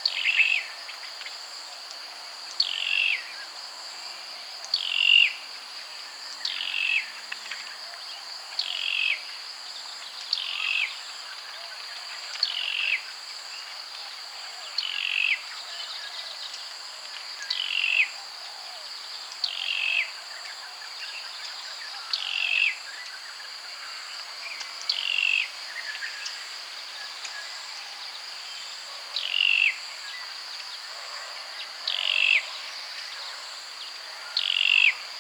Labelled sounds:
Dark-necked Tailorbird (Orthotomus atrogularis)